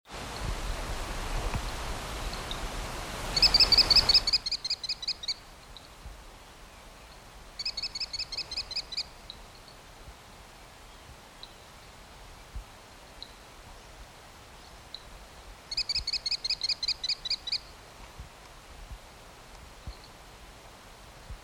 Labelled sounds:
American Kestrel (Falco sparverius)
- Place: Área La Ceja/Toche, Colombia
- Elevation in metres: 2800
- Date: 1998-06-08